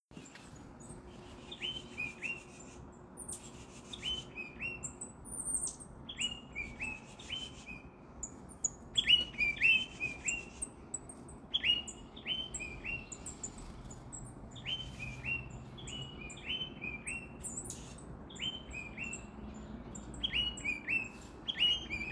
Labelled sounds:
Tufted Titmouse (Baeolophus bicolor)
- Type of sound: call, song
- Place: Pleasant Street Neighborhood, Gainesville, Alachua County, Florida, United States
- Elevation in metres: 60
- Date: 2024-02-01 08:30
- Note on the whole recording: At least 4 Tufted Titmice engaged in an aggressive interaction, with 2 vocalizing constantly. There was a physical scuffle shortly after the 2:00 mark. Residential neighborhood